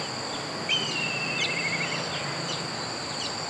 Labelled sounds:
Black Kite (Milvus migrans)
- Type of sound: flight call
- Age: adult
- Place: West Kolwa (near Kisumu), Kisumu Central, Kisumu County, Kenya
- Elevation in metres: 1100
- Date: 2023-06-07 07:00